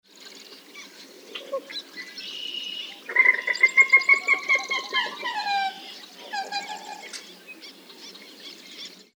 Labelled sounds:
Common Gallinule (Gallinula galeata)
- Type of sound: call
- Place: Baie-du-Febvre, Nicolet-Yamaska, Québec, Canada
- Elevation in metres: 10
- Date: 2016-06-04 07:18
- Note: One individual in open water. Habitat: freshwater marsh